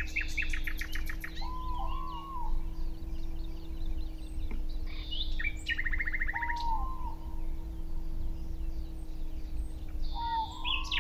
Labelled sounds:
Common Nightingale (Luscinia megarhynchos)
- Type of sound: song